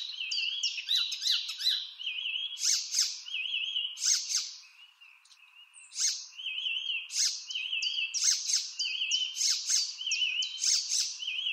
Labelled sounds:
Icterine Warbler (Hippolais icterina)
- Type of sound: song